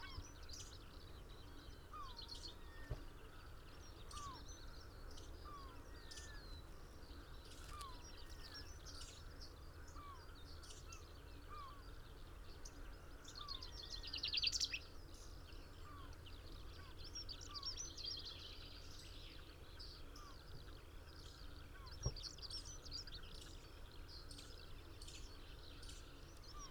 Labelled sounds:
European Herring Gull (Larus argentatus)
- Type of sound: call, flight call
- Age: adult
- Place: Ryedale District, (near Helperthorpe), North Yorkshire, England, United Kingdom
- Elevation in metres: 80
- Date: 2021-02-27 06:40
- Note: Herring gull call ... dpa 4060s in parabolic to MixPre 3 ... not edited ... background noise